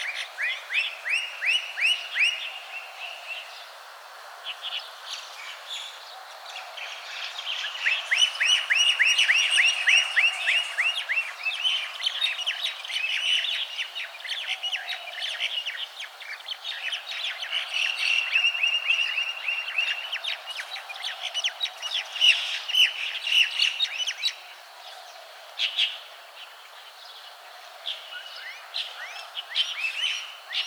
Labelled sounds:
Crested Myna (Acridotheres cristatellus)